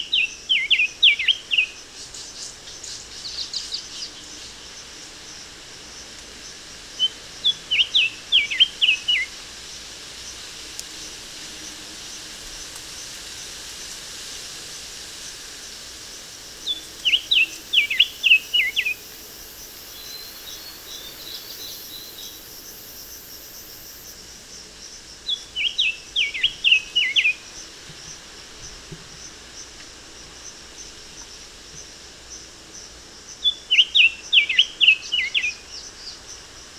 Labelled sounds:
Rose-throated Tanager (Piranga roseogularis)
- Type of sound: song